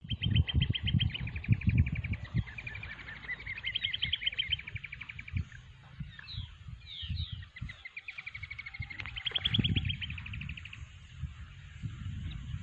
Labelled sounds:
Banded Parisoma (Curruca boehmi)
- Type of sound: song
- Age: adult
- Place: Road past Amboseli sopa lodge, Amboseli Np, Kenya
- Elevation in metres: 1300
- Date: 2021-05-08 8:58
- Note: vocalising naturally after playback